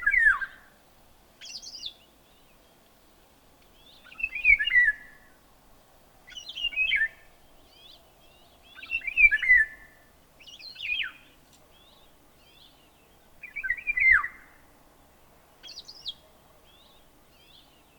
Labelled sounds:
Eurasian Golden Oriole (Oriolus oriolus)